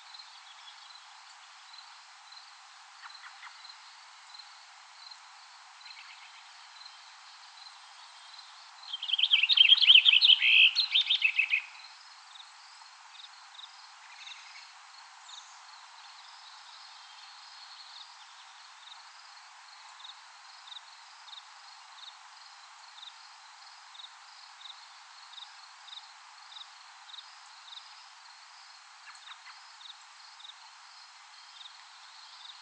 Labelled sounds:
Cassin's Finch (Haemorhous cassinii)
- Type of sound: song